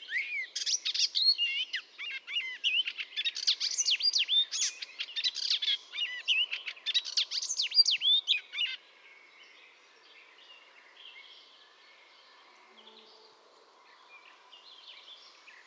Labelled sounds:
Icterine Warbler (Hippolais icterina)